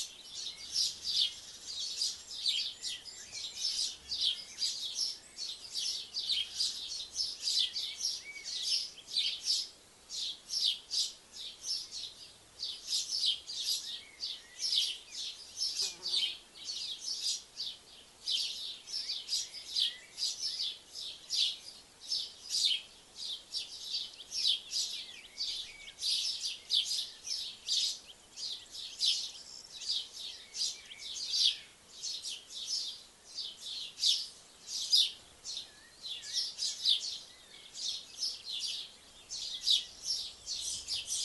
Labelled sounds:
House Sparrow (Passer domesticus)